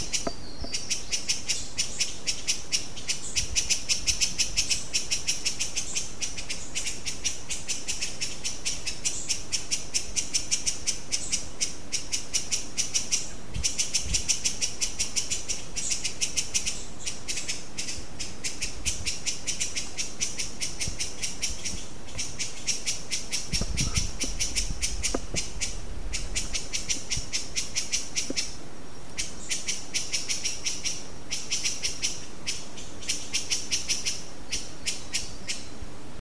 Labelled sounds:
Red-crowned Ant Tanager (Habia rubica)
- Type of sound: call